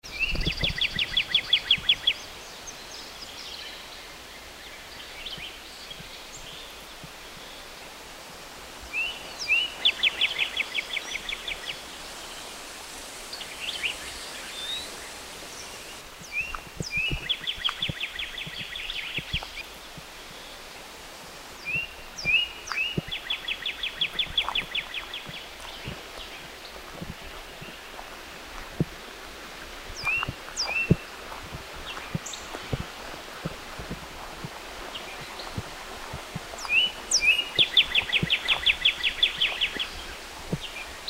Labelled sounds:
Northern Cardinal (Cardinalis cardinalis)
- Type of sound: song
- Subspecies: canicaudus
- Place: Lost Maples State Park, Bandera County, Texas, United States
- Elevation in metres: 550
- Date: 2013-06-28 11:30